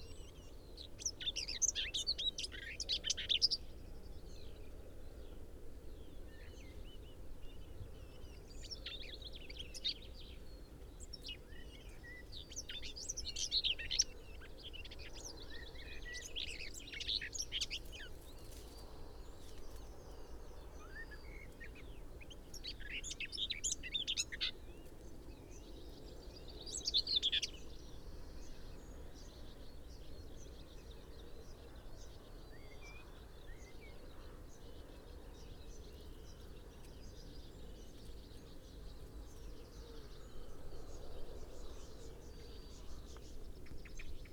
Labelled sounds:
Common Whitethroat (Curruca communis)